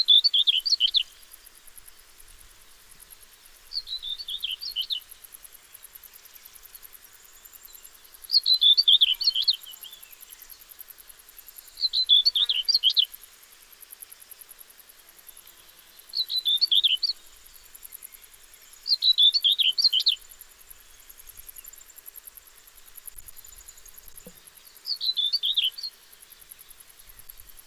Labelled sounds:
Common Whitethroat (Curruca communis)